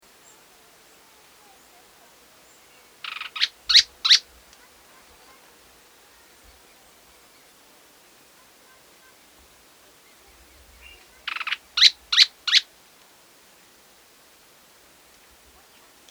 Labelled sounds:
Russet-bellied Spinetail (Synallaxis zimmeri)
- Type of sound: song
- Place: Sinsicap, La Libertad, Peru
- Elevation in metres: 2000